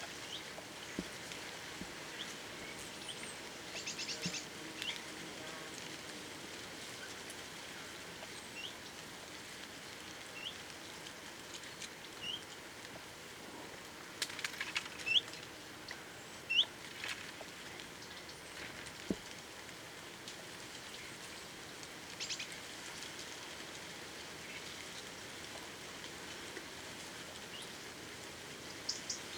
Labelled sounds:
Common Redstart (Phoenicurus phoenicurus)
- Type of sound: 1st winter male, call
- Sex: male
- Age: juvenile
- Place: Armorique Natural Regional Park (near Ouessant), Finistère, Bretagne, France
- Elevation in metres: 30
- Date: 2018-11-01 09:00